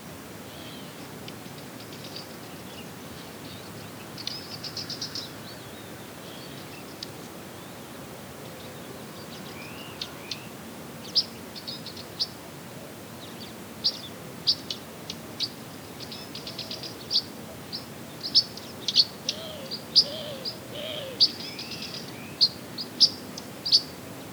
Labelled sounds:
European Pied Flycatcher (Ficedula hypoleuca)
- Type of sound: call